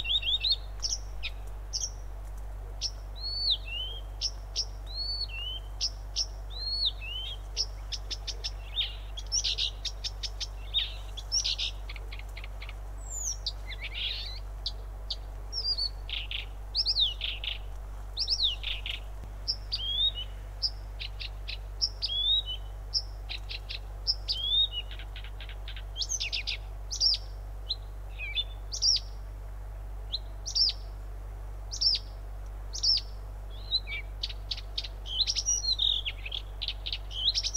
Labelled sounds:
Blyth's Reed Warbler (Acrocephalus dumetorum)